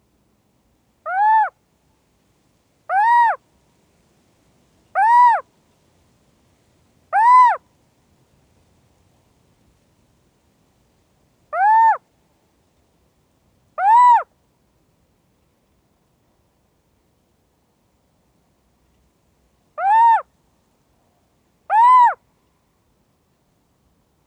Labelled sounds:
Little Owl (Athene noctua)
- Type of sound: call
- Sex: male
- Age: adult
- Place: near Hessay, York, England, United Kingdom
- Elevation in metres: 20
- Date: 2023-03-25 00:30
- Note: male hoot by nest site, 0.5m from mic; sex confirmed by previous observation; unmodified recording